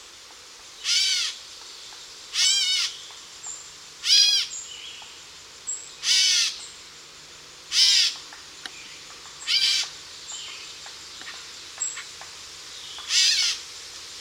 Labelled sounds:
Grey Catbird (Dumetella carolinensis)
- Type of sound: call